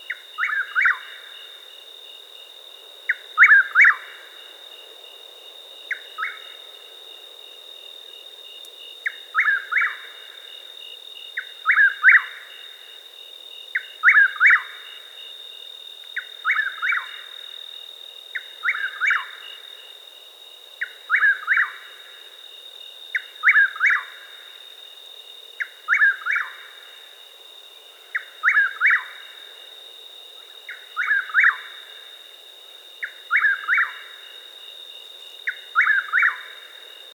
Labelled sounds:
Chuck-will's-widow (Antrostomus carolinensis)
- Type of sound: song